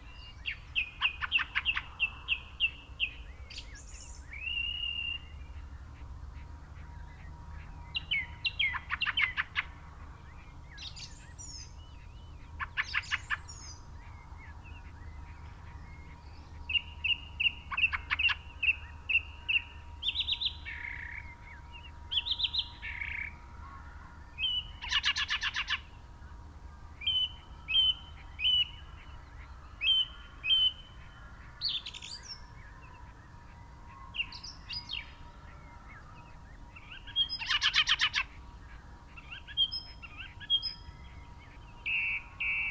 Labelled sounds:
Fieldfare (Turdus pilaris)